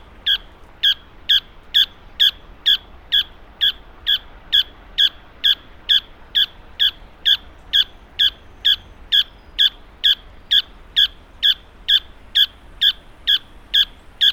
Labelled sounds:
Vilcabamba Tapaculo (Scytalopus urubambae)
- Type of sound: song